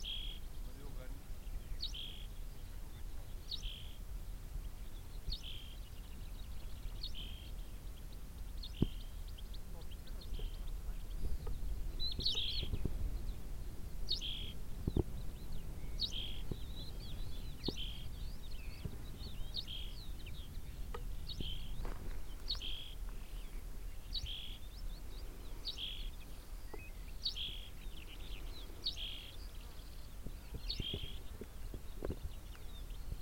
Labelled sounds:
Tawny Pipit (Anthus campestris)
- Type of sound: song